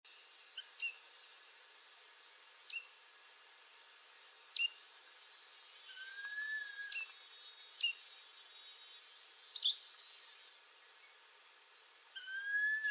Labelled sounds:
Round-tailed Manakin (Ceratopipra chloromeros)
- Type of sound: call
- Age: adult
- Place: Chalalán Lodge, Parque Nacional Madidi, La Paz, Bolivia
- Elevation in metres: 360
- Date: 2023-10-29 17:44
- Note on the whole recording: female-plumaged bird about 5 m up inside viney tangles in terra firme; as double check, I found XC36530 (David Geale) as good match